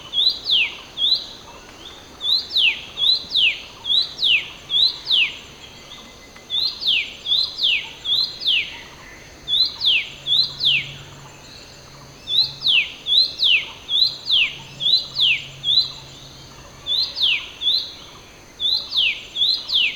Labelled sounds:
Buff-breasted Babbler (Pellorneum tickelli)
- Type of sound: song